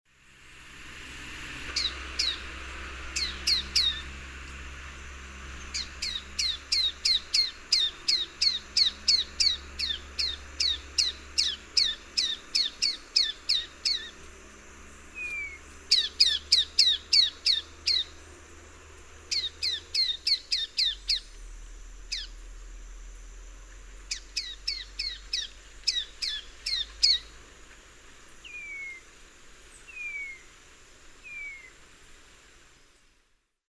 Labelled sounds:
Slaty-capped Shrike-Vireo (Vireolanius leucotis)
- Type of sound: call
- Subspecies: leucotis
- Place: Napo: km 11.6 Narupa-Loreto road, Ecuador
- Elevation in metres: 1135